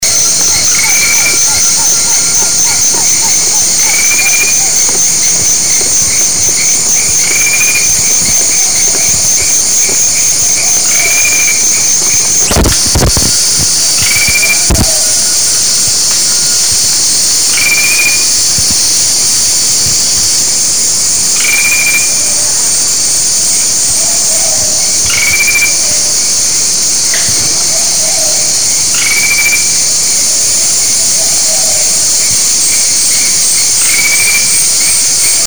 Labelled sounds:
Zimmer's Tody-Tyrant (Hemitriccus minimus)
- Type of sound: song
- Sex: male
- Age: adult
- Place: Maués, State of Amazonas, Brazil
- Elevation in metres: 40
- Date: 2007-01-22 10:30